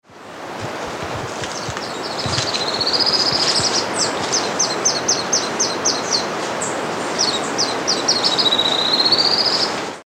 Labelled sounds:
Foothill Elaenia (Myiopagis olallai)
- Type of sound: song
- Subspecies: olallai
- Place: Zamora-Chinchipe: Río Bombuscaro, Ecuador
- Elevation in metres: 1000
- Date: 1992-08-31 07:00